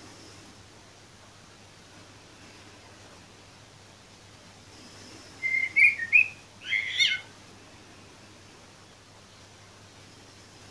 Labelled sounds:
Common Blackbird (Turdus merula)
- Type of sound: song